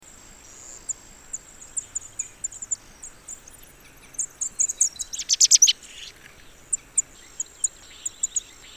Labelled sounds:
Bachman's Sparrow (Peucaea aestivalis)
- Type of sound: call
- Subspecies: aestivalis
- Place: Three Lakes WMA, Prairie Lakes Unit, Osceola Co., Florida, United States
- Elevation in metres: 20
- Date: 2012-05-20 20:00
- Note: response to playback; calls from a presumed female flying into the tree where the male was singing, with these calls given in flight and immediately upon landing